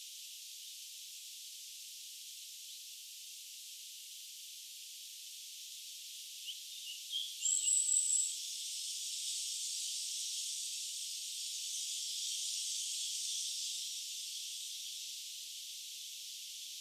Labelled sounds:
Goldcrest (Regulus regulus)
- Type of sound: call